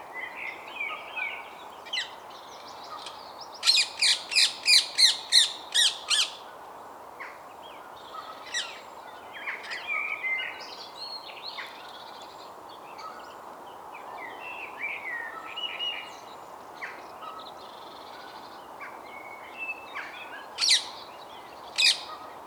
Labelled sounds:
Rose-ringed Parakeet (Psittacula krameri)
- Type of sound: call